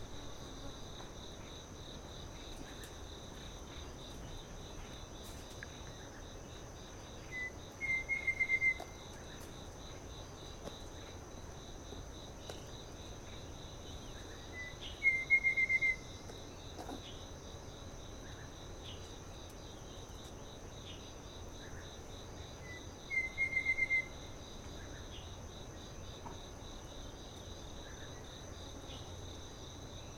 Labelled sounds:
Rufous-capped Babbler (Cyanoderma ruficeps)
- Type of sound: song